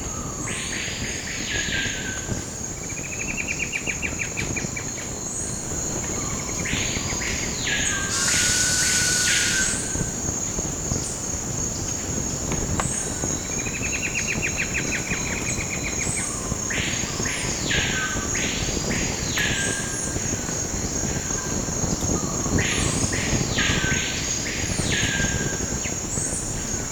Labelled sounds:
Ancient Antwren (Herpsilochmus gentryi)
- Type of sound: song
- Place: Tierra Blanca, Loreto, Peru
- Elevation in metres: 170
- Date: 2014-06-14 08:00